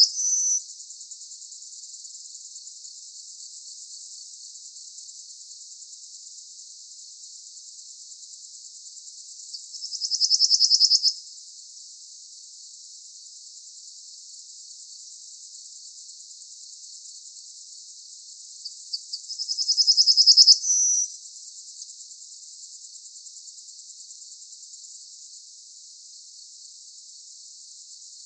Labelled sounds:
Yellowhammer (Emberiza citrinella)
- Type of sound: song